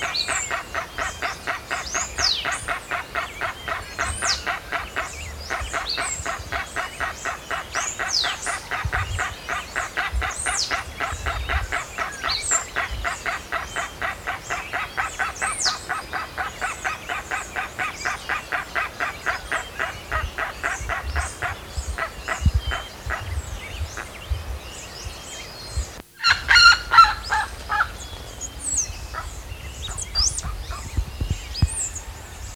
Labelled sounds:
Andean Guan (Penelope montagnii)
- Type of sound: call